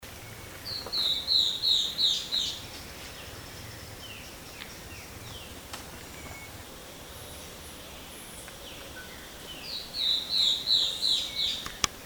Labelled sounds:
Star-throated Antwren (Rhopias gularis)
- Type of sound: song
- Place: Intervales State Park. Carmo road, Brazil
- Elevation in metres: 900
- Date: 2014-01-08 09:30